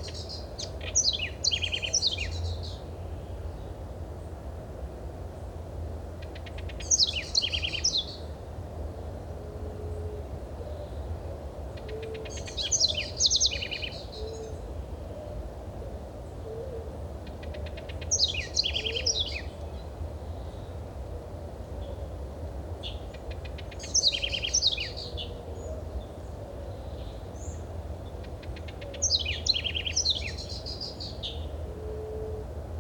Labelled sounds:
House Wren (Troglodytes aedon)
- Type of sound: song